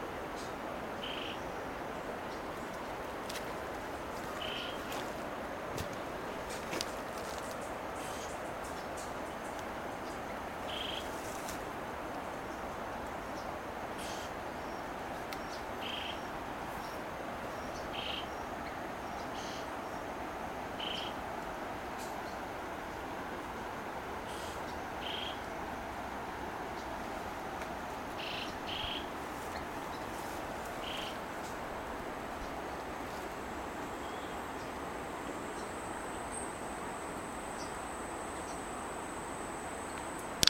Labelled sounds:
Bronze-green Euphonia (Euphonia mesochrysa)
- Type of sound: song